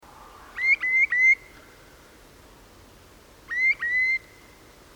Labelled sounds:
Eurasian Curlew (Numenius arquata)
- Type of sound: flight call
- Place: Kallerö, Östhammar, Uppland, Sweden
- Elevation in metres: 10
- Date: 2014-07-24 00:05